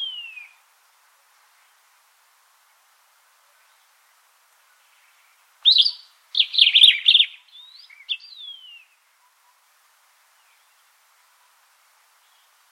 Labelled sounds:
Sombre Greenbul (Andropadus importunus)
- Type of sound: song